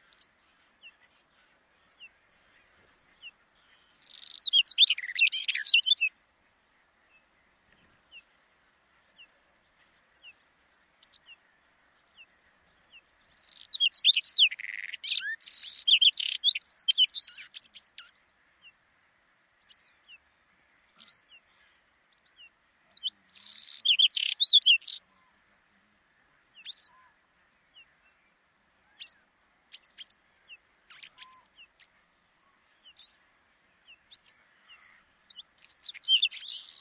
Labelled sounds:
Whinchat (Saxicola rubetra)